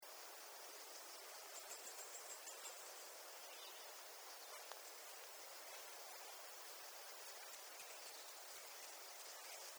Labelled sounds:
Grey-sided Flowerpecker (Dicaeum celebicum)
- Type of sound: call, song
- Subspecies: celebicum
- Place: Tapakolintang, Sulawesi (near Kotamobagu/Dumoge Bone), Indonesia
- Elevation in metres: 600
- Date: 2014-10-07 08:12